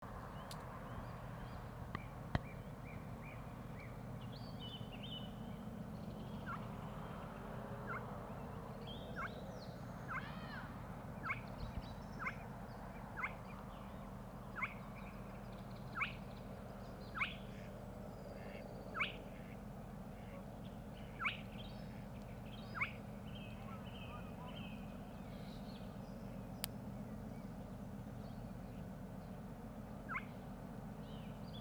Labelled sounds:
Spotted Crake (Porzana porzana)
- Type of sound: song
- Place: Withheld, United Kingdom
- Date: 2016-05-16 22:00